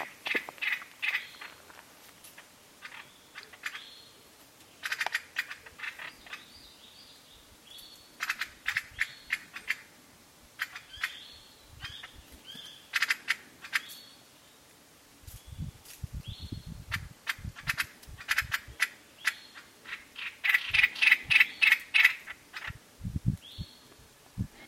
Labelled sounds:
Terrestrial Brownbul (Phyllastrephus terrestris)
- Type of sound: alarm call, call
- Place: Amahlathi Local Municipality, Amatole, Eastern Cape, South Africa
- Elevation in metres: 1100
- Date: 2015-05-31 15:00
- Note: Harsh calls given from birds in response to playback